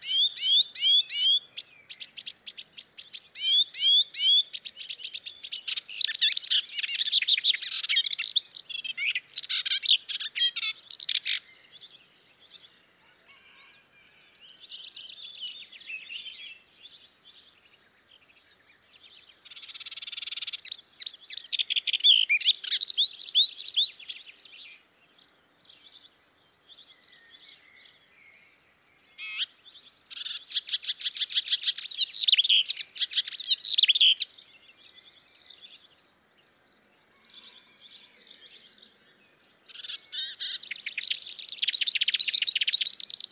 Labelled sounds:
Melodious Warbler (Hippolais polyglotta)
- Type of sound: song